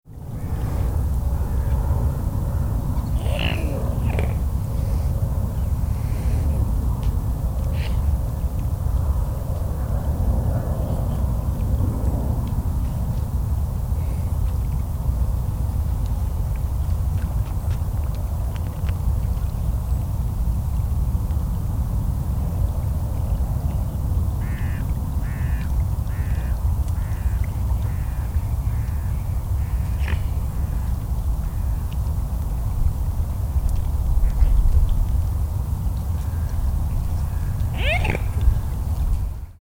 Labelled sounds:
Mute Swan (Cygnus olor)
- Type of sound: call
- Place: Send, Surrey, England, United Kingdom
- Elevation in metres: 25
- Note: Calls of one of 2 adults with juveniles